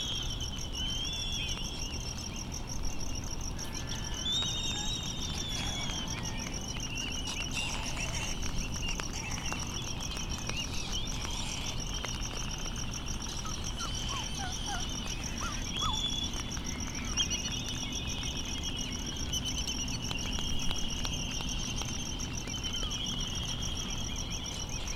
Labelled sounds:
Laysan Albatross (Phoebastria immutabilis)